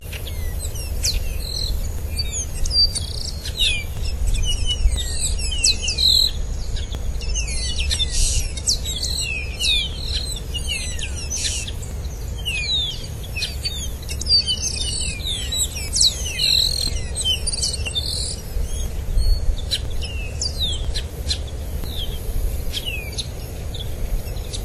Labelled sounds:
Greyish Baywing (Agelaioides badius)
- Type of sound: song
- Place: Nueva Hespérides, Salto, Uruguay
- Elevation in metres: 40
- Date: 2011-02-28 11:30